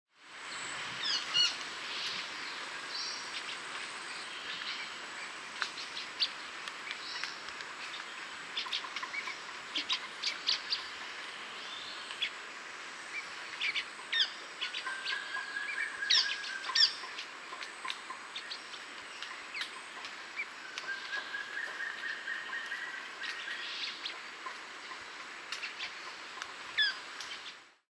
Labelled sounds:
White-flanked Antwren (Myrmotherula axillaris)
- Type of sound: call
- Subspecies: axillaris
- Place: Mozeskreek area, W Suriname, Suriname
- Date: 2014-03-13 11:00